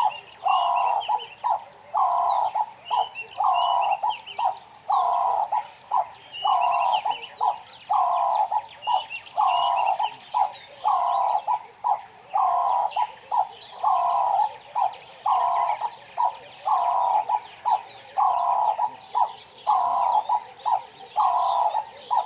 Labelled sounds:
Ring-necked Dove (Streptopelia capicola)